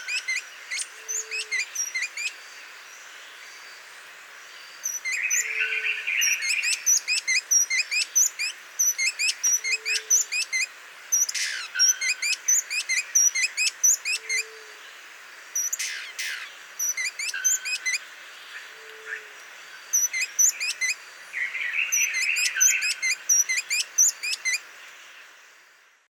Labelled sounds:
Dusky-throated Hermit (Phaethornis squalidus)
- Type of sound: song